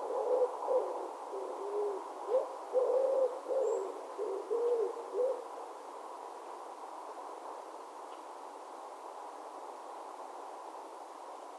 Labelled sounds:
Common Wood Pigeon (Columba palumbus)
- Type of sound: song